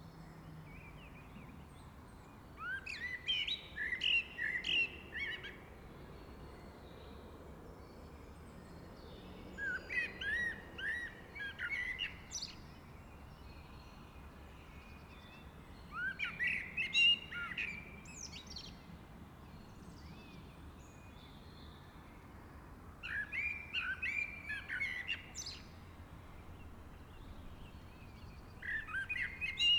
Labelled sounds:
Common Blackbird (Turdus merula)
- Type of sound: song